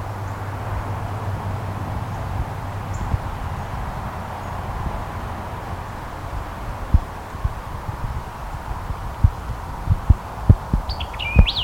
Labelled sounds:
White-eyed Vireo (Vireo griseus)
- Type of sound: song